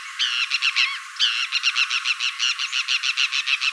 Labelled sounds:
Forster's Tern (Sterna forsteri)
- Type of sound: song
- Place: Cape May County Park, New Jersey, United States
- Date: 1993-05-01
- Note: two terns during high altitude chase